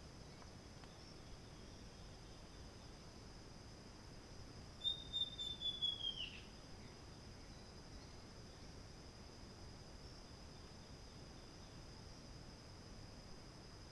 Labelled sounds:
Southern Chestnut-tailed Antbird (Sciaphylax hemimelaena)
- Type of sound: ? song